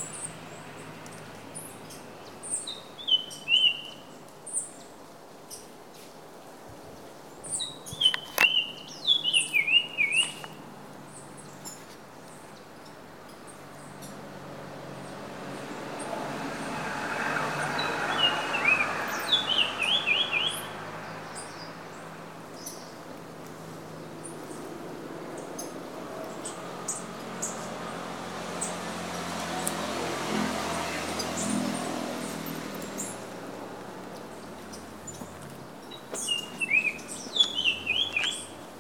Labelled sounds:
Black-thighed Grosbeak (Pheucticus tibialis)
- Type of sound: song